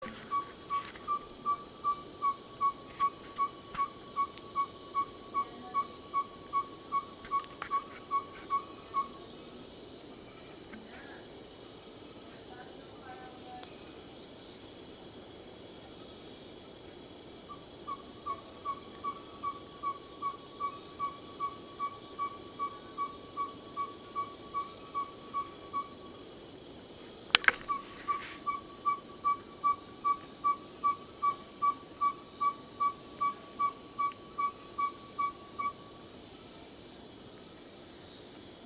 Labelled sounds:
Ferruginous Pygmy Owl (Glaucidium brasilianum)
- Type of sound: song
- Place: Resguardo Santa Rosa del Guamuez, Valle Del Guamuez, Putumayo, Colombia
- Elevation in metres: 320
- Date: 2018-07-22 22:16
- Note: Singing in the top of Ficus sp tree, in semi open area near in a village